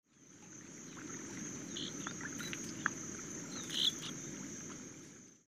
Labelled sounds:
Canary White-eye (Zosterops luteus)
- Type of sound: call
- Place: Mangrove Bay, Cape Range National Park, Exmouth, Australia
- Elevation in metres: 1
- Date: 2012-05-19 17:25
- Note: Calls of a flock foraging in mangroves. Recording equipment: Telinga Pro 7 Stereo Dat mic, sound devices 702